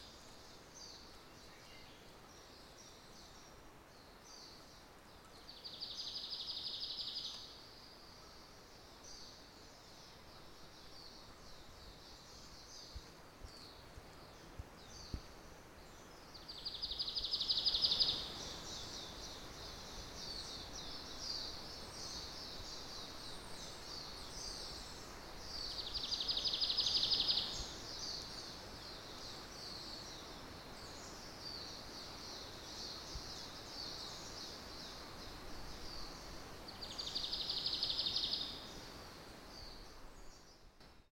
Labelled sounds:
Hume's Treecreeper (Certhia manipurensis)
- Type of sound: song